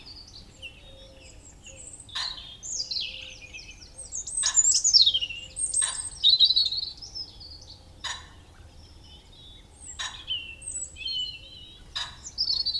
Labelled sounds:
European Robin (Erithacus rubecula)
- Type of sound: song
- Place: Ryedale District (near Helperthorpe), North Yorkshire, England, United Kingdom
- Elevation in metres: 90
- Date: 2018-02-17 07:20
- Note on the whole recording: Robin song soundscape ... not filtered ... open lavalier mics clipped to hedgerow ... background noise